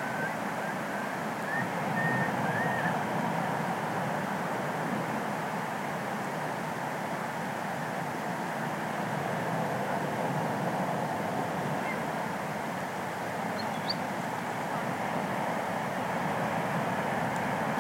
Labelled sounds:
Green Sandpiper (Tringa ochropus)
- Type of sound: nocturnal flight call